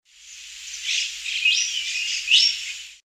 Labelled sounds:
Andean Tinamou (Nothoprocta pentlandii)
- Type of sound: song
- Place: Bajo de Veliz, San Luis, Argentina
- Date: 2007-05-02